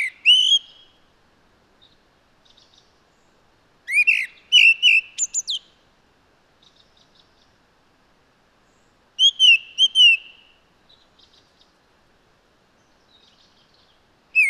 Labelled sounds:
Grey-winged Blackbird (Turdus boulboul)
- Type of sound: song